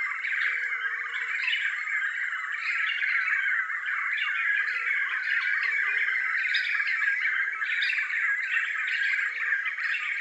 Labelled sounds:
Black-fronted Nunbird (Monasa nigrifrons)